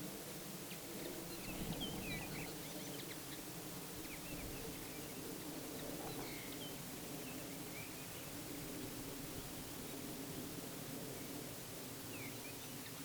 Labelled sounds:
Mistle Thrush (Turdus viscivorus)